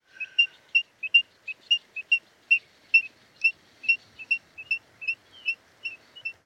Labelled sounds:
Eurasian Dotterel (Charadrius morinellus)
- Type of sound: song
- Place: Björkfjället, Ammarnäs, Västerbottens län, Sweden
- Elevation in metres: 850
- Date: 2020-06-23 06:00